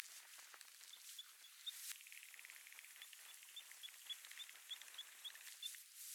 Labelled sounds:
Little Grebe (Tachybaptus ruficollis)
- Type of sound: alarm call
- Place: Tønder, Tønder Municipality, Region of Southern Denmark, Denmark
- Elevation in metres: 10
- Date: 2021-02-20 12:30
- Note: From 2s to 3s running on water